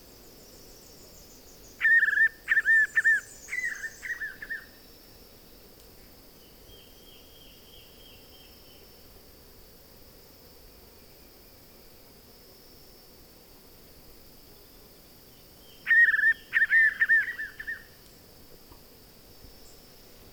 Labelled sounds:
Caatinga Puffbird (Nystalus maculatus)
- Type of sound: song
- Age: adult
- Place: Poções, Bahia, Brazil
- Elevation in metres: 950
- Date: 2023-03-19 7:50